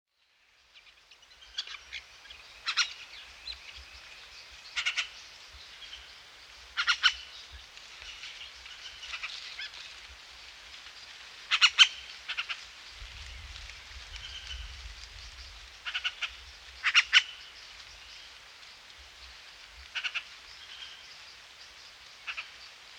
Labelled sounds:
White-tailed Jay (Cyanocorax mystacalis)
- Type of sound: song
- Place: Quebrada Limon, Lambayeque, Peru
- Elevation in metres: 400